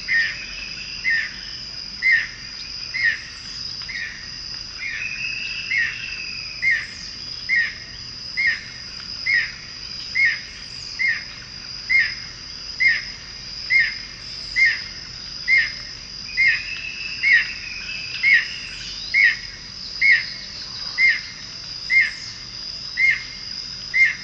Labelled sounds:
Channel-billed Toucan (Ramphastos vitellinus)
- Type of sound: call